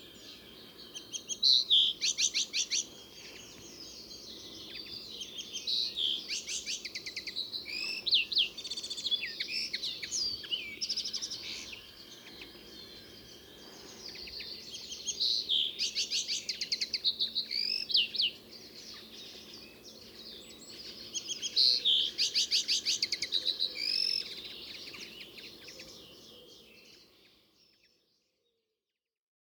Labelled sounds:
Common Linnet (Linaria cannabina)
- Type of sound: song